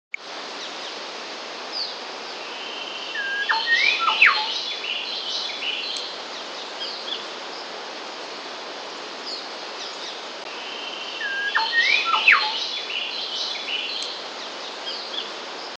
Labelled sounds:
Black-bellied Wren (Pheugopedius fasciatoventris)
- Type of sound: song
- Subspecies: melanogaster
- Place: Esquipulas, Quepos. Puntarenas, Costa Rica
- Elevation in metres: 260
- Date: 2015-07-30 08:30